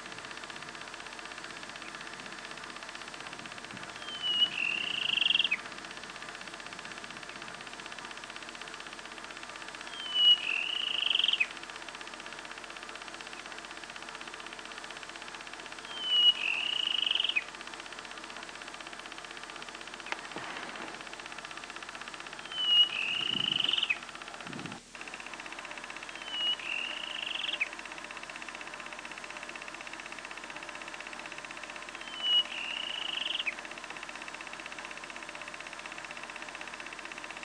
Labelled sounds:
African Rock Pipit (Anthus crenatus)
- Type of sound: song